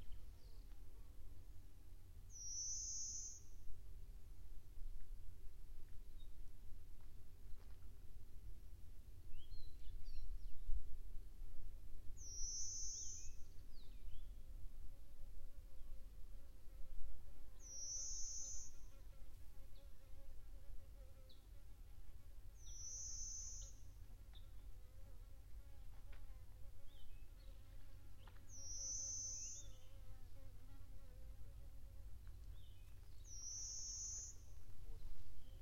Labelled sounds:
Pale Rockfinch (Carpospiza brachydactyla)
- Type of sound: song